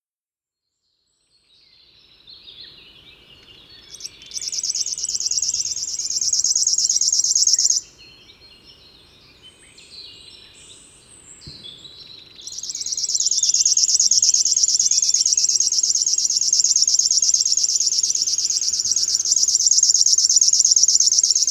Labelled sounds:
River Warbler (Locustella fluviatilis)
- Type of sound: song
- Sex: male
- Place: Gmina Piaski, gostyński, wielkopolskie, Poland
- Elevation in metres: 140
- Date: 2019-06-02 06:30
- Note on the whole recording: The bird was in a deciduous forest at the edge of intensively used farmland. Most likely a migrant